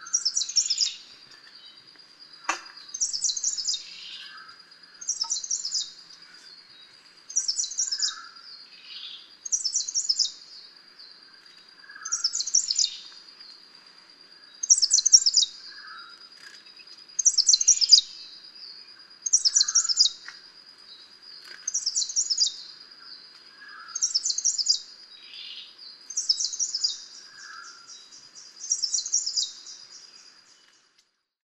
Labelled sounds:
Mountain Leaf Warbler (Phylloscopus trivirgatus)
- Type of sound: song